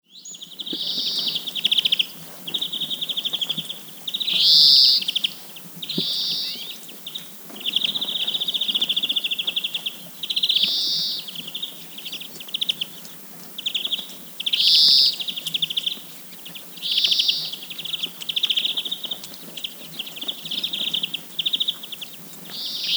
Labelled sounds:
European Greenfinch (Chloris chloris)
- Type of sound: call, song
- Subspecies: chloris
- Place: Ellenelva, Vaggetem, Sør-Varanger, Finnmark, Norway
- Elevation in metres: 50
- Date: 2016-04-06 10:23